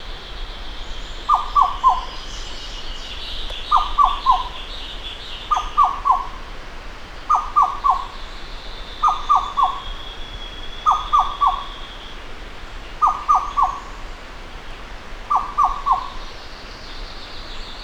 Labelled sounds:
Madagascar Cuckoo (Cuculus rochii)
- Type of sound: song
- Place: Antsirabe, Sambava, Antsiranana Province, Madagascar
- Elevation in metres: 1200
- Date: 2020-10-22 11:30